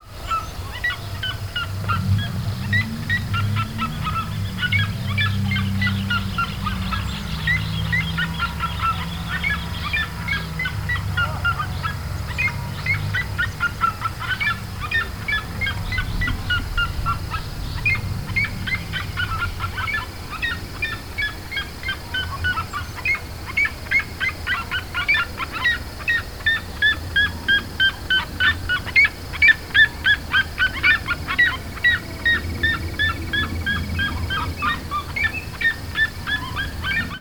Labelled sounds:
Red-legged Seriema (Cariama cristata)
- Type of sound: song
- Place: Brejo dos Caboclinhos, Corumbataí, São Paulo, Brazil
- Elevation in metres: 600
- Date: 2019-09-01 08:24